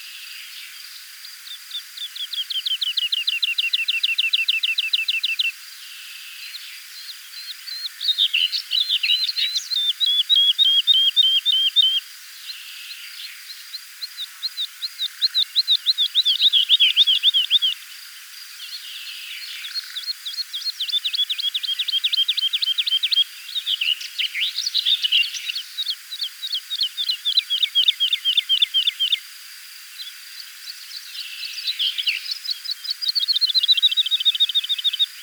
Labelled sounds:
Woodlark (Lullula arborea)
- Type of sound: song